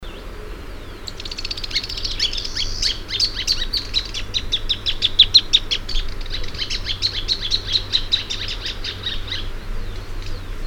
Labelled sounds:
'Mantaro Thornbird' (Phacellodomus tax)
- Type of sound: duet, song
- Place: Acobamba 11°46'S - 74°47'W, Huancayo, Peru
- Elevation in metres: 2318
- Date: 2007-05-25